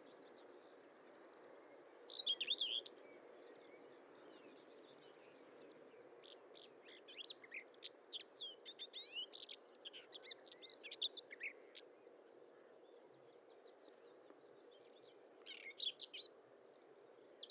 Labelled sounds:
Common Whitethroat (Curruca communis)